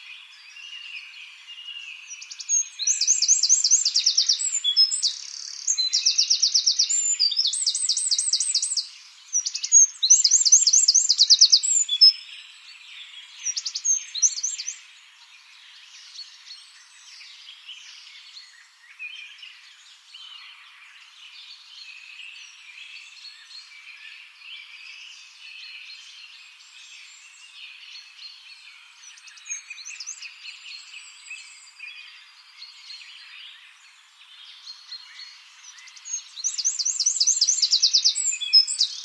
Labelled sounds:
Eurasian Wren (Troglodytes troglodytes)
- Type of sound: song